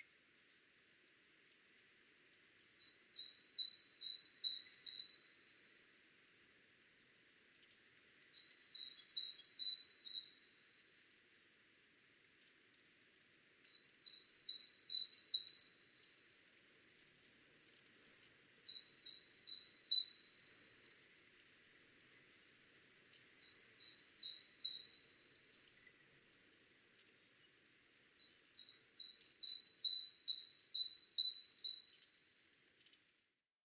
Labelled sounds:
Great Tit (Parus major)
- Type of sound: song